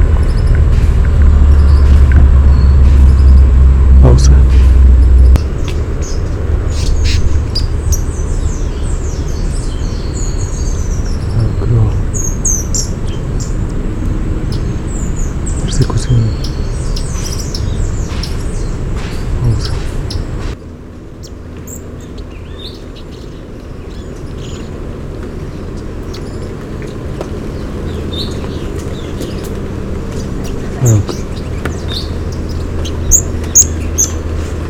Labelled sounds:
Scaly-breasted Hummingbird (Phaeochroa cuvierii)
- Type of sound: song